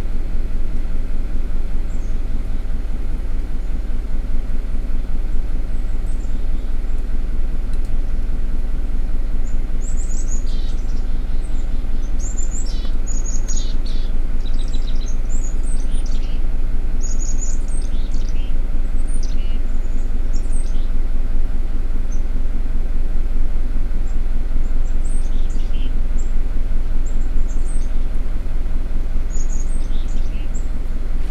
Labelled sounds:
Black-capped Chickadee (Poecile atricapillus)
- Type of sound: call